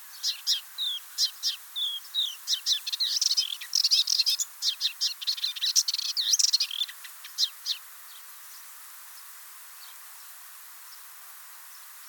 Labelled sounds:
Melodious Warbler (Hippolais polyglotta)